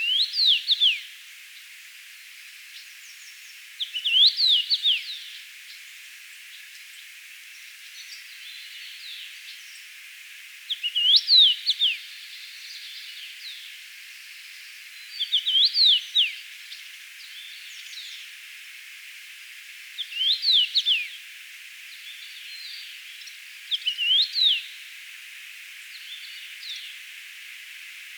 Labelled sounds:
Common Rosefinch (Carpodacus erythrinus)
- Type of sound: song